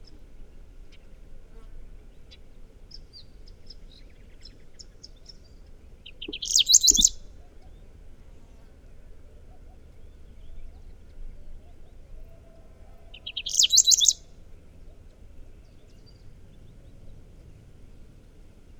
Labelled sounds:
Cinnamon-breasted Bunting (Emberiza tahapisi)
- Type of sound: song
- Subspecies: arabica
- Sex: male
- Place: Ayn Hamran, Dhofar, Oman
- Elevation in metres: 100
- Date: 2018-11-18 15:02